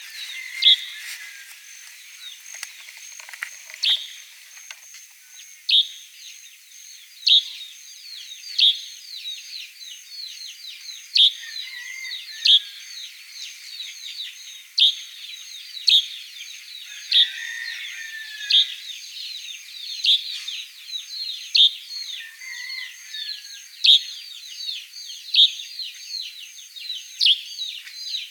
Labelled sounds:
Northern Grey-headed Sparrow (Passer griseus)
- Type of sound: call, song
- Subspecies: griseus
- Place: Oke-Eri/Ogbogbo, Ijebu ode, Ogun State, Nigeria
- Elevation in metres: 120
- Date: 2018-01-29 08:00